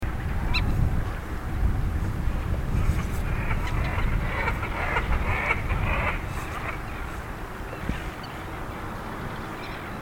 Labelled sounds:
Snowy Sheathbill (Chionis albus)
- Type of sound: flight call
- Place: Half Moon Island, South Shetland Islands, Antarctica
- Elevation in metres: 0
- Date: 2018-01-07 11:30